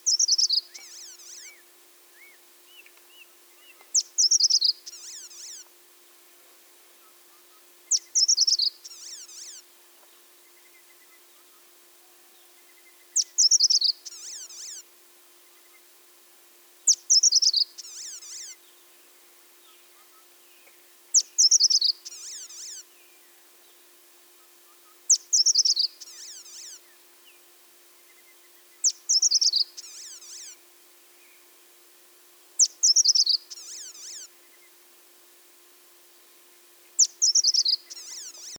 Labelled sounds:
Grey-sided Bush Warbler (Cettia brunnifrons)
- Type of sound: song